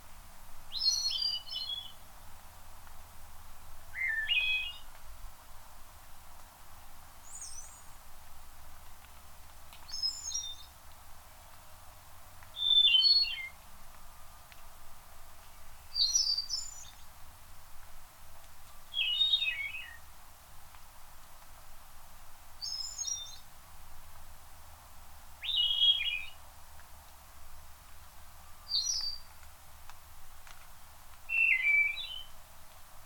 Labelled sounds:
Ruddy-capped Nightingale-Thrush (Catharus frantzii)
- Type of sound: song